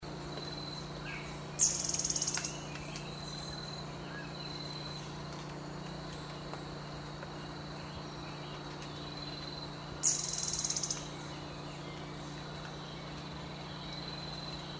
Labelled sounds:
Cinnamon Flycatcher (Pyrrhomyias cinnamomeus)
- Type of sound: trill
- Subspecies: pyrrhopterus
- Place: Ecuador Sector El Zarza, Cordillera del Cóndor (Zamora Chinchipe), Ecuador
- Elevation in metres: 1500
- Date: 2012-11-10 07:30